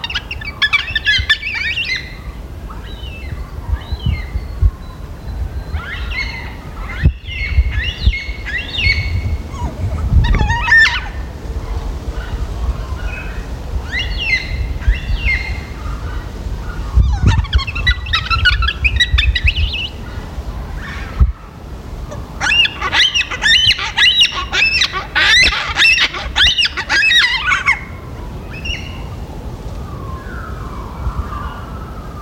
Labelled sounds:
Carnaby's Black Cockatoo (Zanda latirostris)
- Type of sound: call